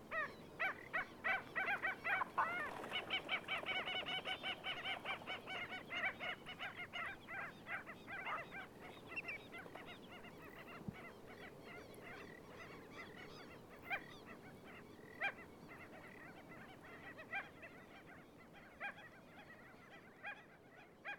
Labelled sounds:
White-backed Stilt (Himantopus melanurus)